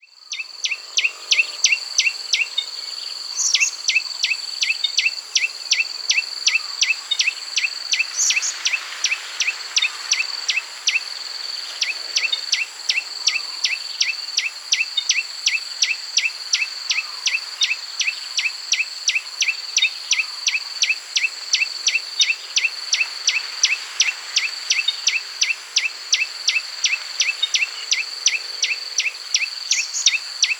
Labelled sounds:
Common Tailorbird (Orthotomus sutorius)
- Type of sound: song
- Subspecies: maculicollis
- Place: Thai Samakkhi Village, Amphoe Wang Nam Khiao, Chang Wat Nakhon Ratchasima, Thailand
- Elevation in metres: 440
- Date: 2020-08-09 06:51